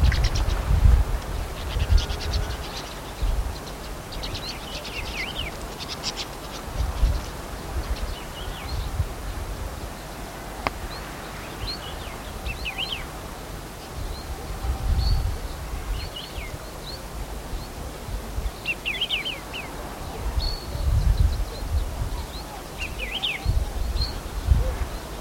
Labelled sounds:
Brown-cheeked Laughingthrush (Trochalopteron henrici)
- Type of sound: song